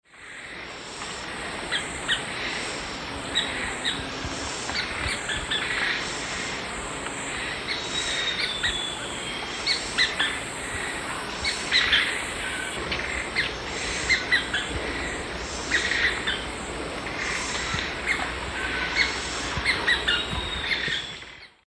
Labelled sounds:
Red-stained Woodpecker (Veniliornis affinis)
- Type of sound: call
- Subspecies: hilaris
- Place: Sucumbíos: 'La Selva Jungle Lodge', n bank Río Napo, Ecuador
- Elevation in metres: 220
- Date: 1994-11-13
- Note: Moore et al. 2013: Bird Sounds of Ecuador DVD Foraging group. Edited